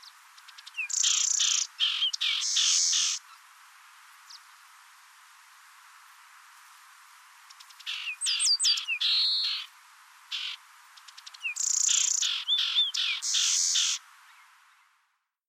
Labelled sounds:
Grass Wren (Cistothorus platensis)
- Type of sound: call, song
- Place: El Cajas National Park, Azuay, Ecuador
- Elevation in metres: 3300
- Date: 2014-12-10 09:30